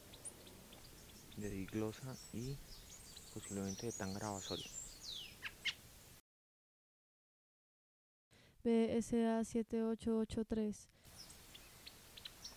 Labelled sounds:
White-throated Tyrannulet (Mecocerculus leucophrys)